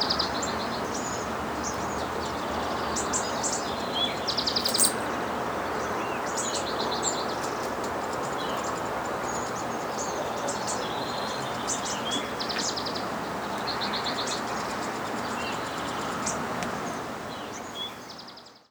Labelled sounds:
American Bushtit (Psaltriparus minimus)
- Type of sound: call